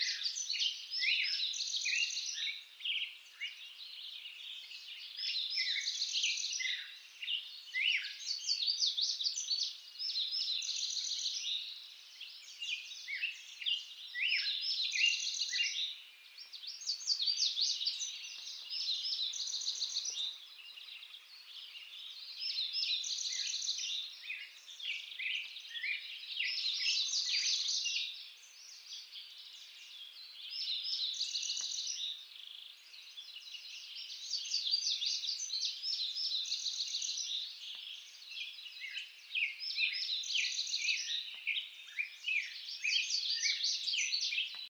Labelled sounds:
Red-faced Warbler (Cardellina rubrifrons)